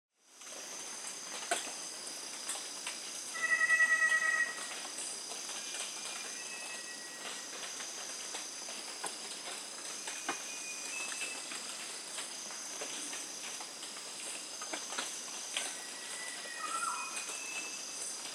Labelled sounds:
Banded Yellow Robin (Gennaeodryas placens)
- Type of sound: Call?, song
- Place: Gobe ridge, Kikori basin, Southern Highlands Province, Papua New Guinea
- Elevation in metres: 890
- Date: 2018-02-12 08:10
- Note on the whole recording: The piping song notes, plus an insect like buzzing call that I think is attributable to this species. I've not seen the bird making this call, but I often hear it together with the song. However, I've also heard a very similar buzzing cal in places where I haven't found this species. A bit of a mystery. Would be keen to hear ideas from others